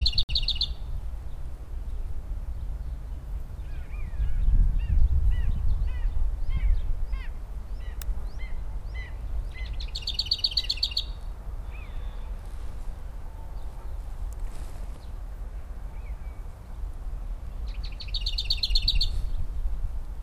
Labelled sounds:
Lesser Whitethroat (Curruca curruca)
- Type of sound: song
- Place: Dahme-Spreewald (near Heidesee), Brandenburg, Germany
- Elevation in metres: 40
- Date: 2014-04-17 13:40